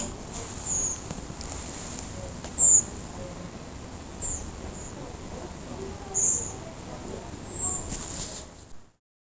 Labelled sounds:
Redwing (Turdus iliacus)
- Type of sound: flight call
- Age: adult
- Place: Nieuw-Vennep, Haarlemmermeer, Noord-Holland, Netherlands
- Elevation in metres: 0
- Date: 2021-10-18 20:00